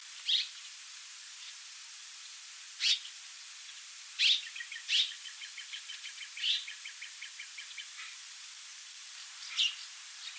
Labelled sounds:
Red-rumped Swallow (Cecropis daurica)
- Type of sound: flight call
- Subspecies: rufula
- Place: Fontenebro, Collado Villalba, Madrid, Spain
- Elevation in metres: 980
- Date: 2009-07-29 08:30
- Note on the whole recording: Current scientific name is Cecropis daurica